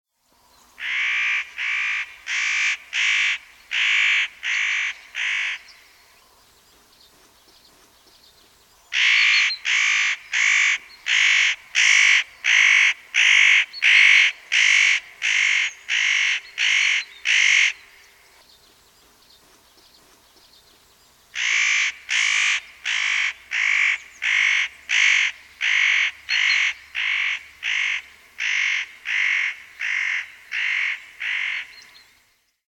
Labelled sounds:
Spotted Nutcracker (Nucifraga caryocatactes)
- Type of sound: call
- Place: Östhammar, Uppsala län, Sweden
- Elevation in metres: 10
- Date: 2017-10-07 15:00